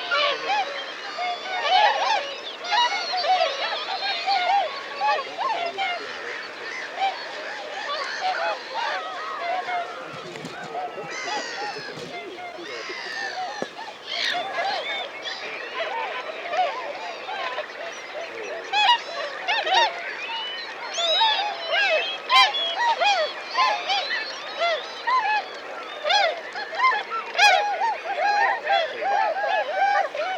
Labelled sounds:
Tundra Swan (Cygnus columbianus)
- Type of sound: call